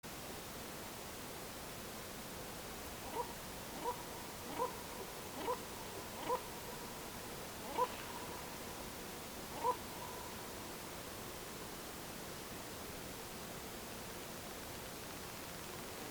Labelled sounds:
Baikal Teal (Sibirionetta formosa)
- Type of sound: song
- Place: Momskiy Natsional'nyy Ulus, Sakha Republic, Russian Federation
- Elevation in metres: 500
- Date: 2021-06-12 23:00